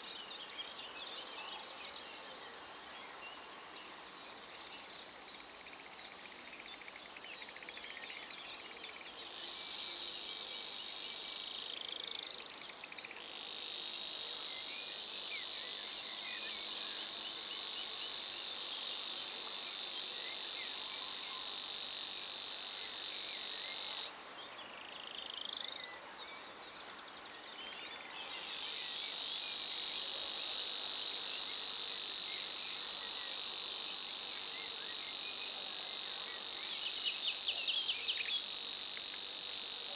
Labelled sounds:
Savi's Warbler (Locustella luscinioides)